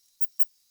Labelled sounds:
Honduran White Bat (Ectophylla alba)
- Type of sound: social call
- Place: Puerto Viejo, Sarapiqui, Heredia Province, Costa Rica
- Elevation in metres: 40
- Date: 2011-03-12 05:00
- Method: roosting
- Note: Bats were recorded when returning to their roost